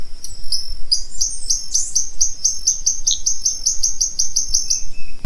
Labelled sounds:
Yellow-lored Tody-Flycatcher (Todirostrum poliocephalum)
- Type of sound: song
- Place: Angra dos Reis - RJ, Brazil
- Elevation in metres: 240
- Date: 2021-09-26 8:43